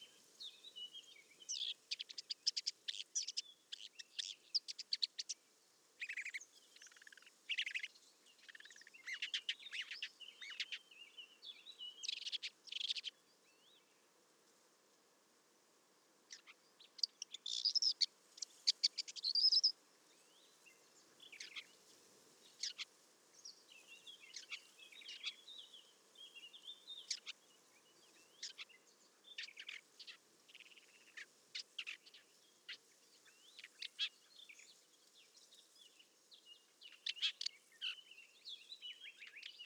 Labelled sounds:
Woodchat Shrike (Lanius senator)